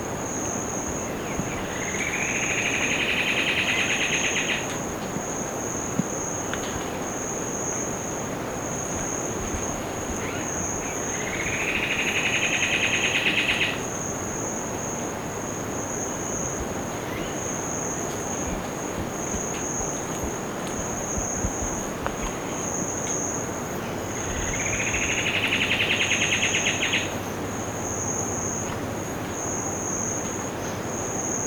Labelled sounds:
Common Paradise Kingfisher (Tanysiptera galatea)
- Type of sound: song
- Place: Kali Batu Putih, Halmahera, Indonesia
- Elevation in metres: 90
- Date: 1997-07-31
- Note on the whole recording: Filtered out some high and low-frequency noise